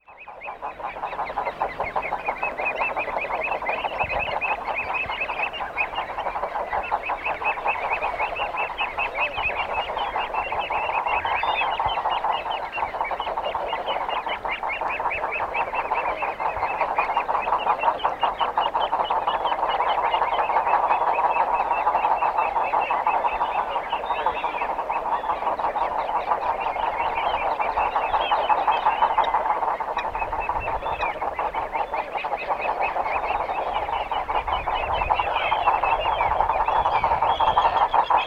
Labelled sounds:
Common Eider (Somateria mollissima)
- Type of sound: call
- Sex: female, male
- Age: adult, nestling
- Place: Porkkalanniemi, Kirkkonummi, Uusimaa, Finland
- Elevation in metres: 0
- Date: 2020-05-24 07:05
- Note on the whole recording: females and hatchlings swimming together, also some males in background